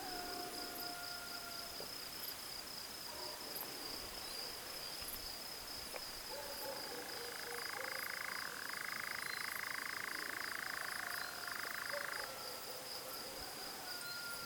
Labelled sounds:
European Nightjar (Caprimulgus europaeus)